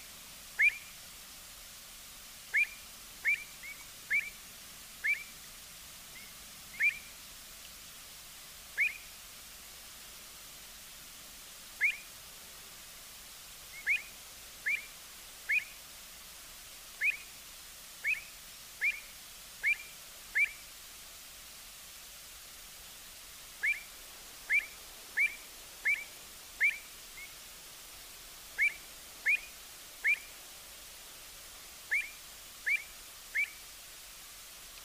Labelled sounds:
Pied Avocet (Recurvirostra avosetta)